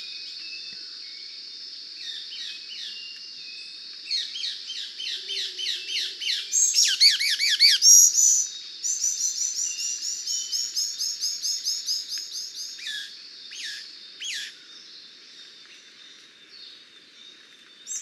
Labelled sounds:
Carmiol's Tanager (Chlorothraupis carmioli)
- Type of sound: song